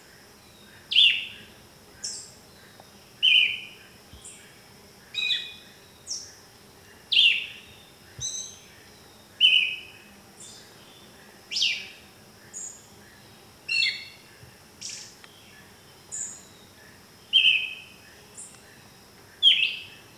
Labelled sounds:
Yellow-legged Thrush (Turdus flavipes)
- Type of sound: song